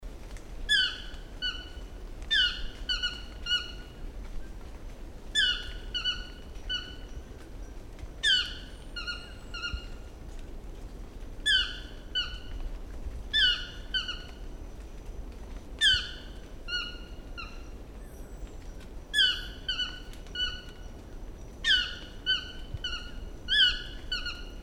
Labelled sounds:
Yellow-throated Toucan (Ramphastos ambiguus)
- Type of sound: duet
- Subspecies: ambiguus
- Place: Nuevo Mundo, Resguardo Indígena Jardín de la Sierra, Orito, Putumayo, Colombia
- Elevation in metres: 1000
- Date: 2016-05-23 07:00